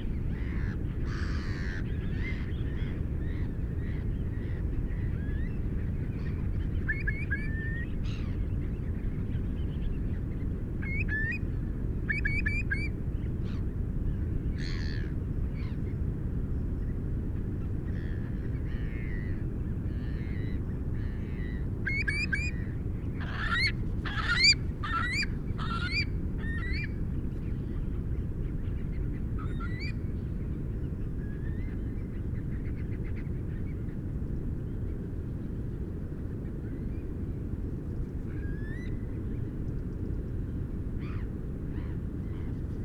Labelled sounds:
Eurasian Curlew (Numenius arquata)